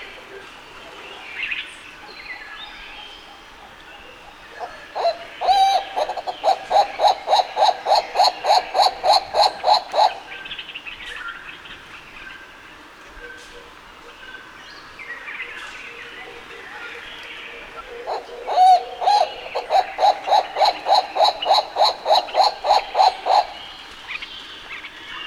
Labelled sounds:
White-cheeked Turaco (Menelikornis leucotis)
- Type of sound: song